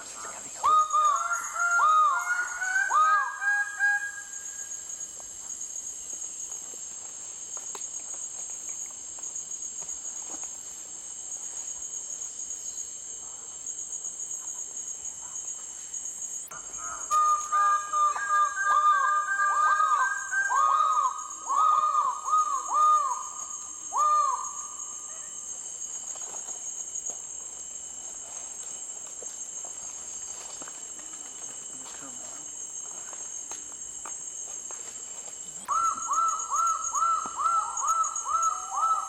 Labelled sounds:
Greater Bird-of-paradise (Paradisaea apoda)
- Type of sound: song